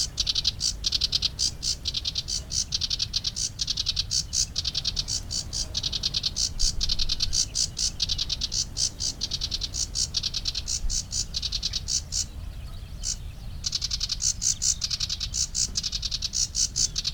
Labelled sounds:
Sedge Warbler (Acrocephalus schoenobaenus)
- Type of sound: song
- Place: Argyll and Bute, Scotland, United Kingdom
- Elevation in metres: 0
- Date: 2018-05-24 06:06